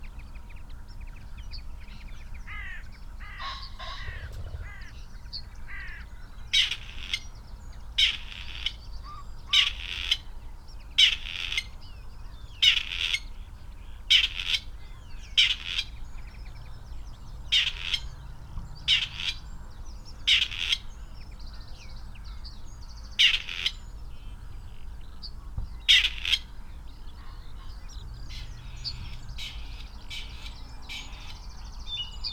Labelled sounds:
Grey Partridge (Perdix perdix)
- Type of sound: call
- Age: adult
- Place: Ryedale District, (near Helperthorpe), North Yorkshire, England, United Kingdom
- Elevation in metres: 80
- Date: 2020-04-03 06:46
- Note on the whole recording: Grey partridge call ... XLR mics in a SASS on tripod to Zoom H5 ... not filtered ... background noise ... taken from extended recording